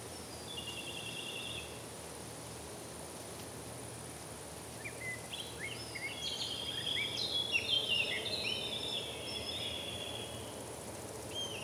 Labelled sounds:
Black Kite (Milvus migrans)
- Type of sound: call